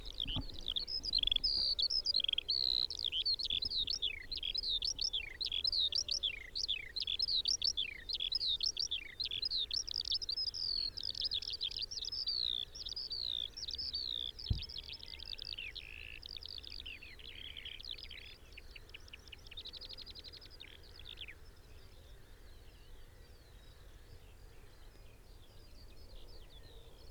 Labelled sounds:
Eurasian Skylark (Alauda arvensis)
- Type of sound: song
- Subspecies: arvensis
- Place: Ryedale District, (near West Lutton), North Yorkshire, England, United Kingdom
- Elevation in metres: 90
- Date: 2021-05-13 06:45